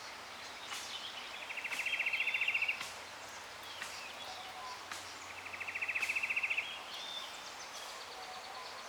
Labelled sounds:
Grey-capped Warbler (Eminia lepida)
- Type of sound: song
- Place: Gitathuru River, Lower Kabete, Nairobi County, Kenya
- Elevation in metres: 1800
- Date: 2021-08-24 09:35
- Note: Bird singing in remnant forest by stream. Amplified and high pass filter applied using Audacity